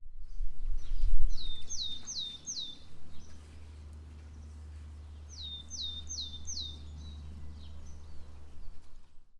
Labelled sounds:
Willow Tit (Poecile montanus)
- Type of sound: song
- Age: adult
- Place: Lübarser Wiesen, Berlin, Germany
- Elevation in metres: 40
- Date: 2023-04-06 10:30